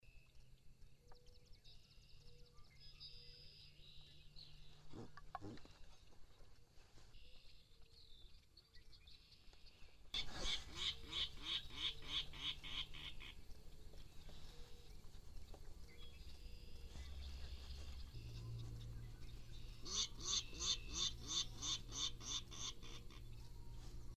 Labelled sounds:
Virginia Rail (Rallus limicola)
- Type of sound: call
- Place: Harmony (near Panama), Chautauqua County, New York, United States
- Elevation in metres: 440
- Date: 2019-04-29 07:00
- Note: Grunting sound